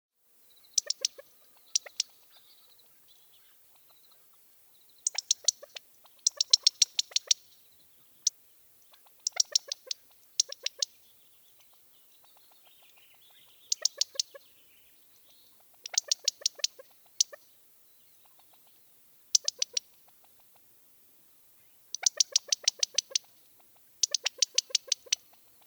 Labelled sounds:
California Quail (Callipepla californica)
- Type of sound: call
- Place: Griswold Hills Recreation Area, San Benito County, California, United States
- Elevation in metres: 400
- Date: 2022-04-04 08:14
- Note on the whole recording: one hidden in brush, agitated by me being parked nearby